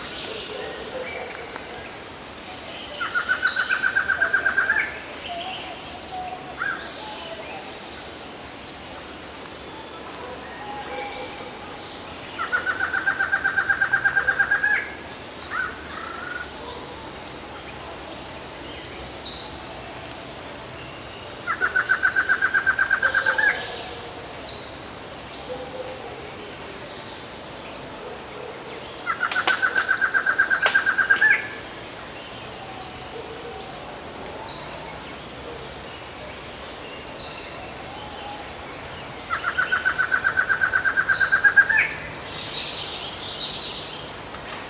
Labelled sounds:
Black-crowned Antshrike (Thamnophilus atrinucha)
- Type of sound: call, song
- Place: Bosques del Embalse San Francisco (Chinchiná, Caldas), Colombia
- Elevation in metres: 1000
- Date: 2023-03-14 07:10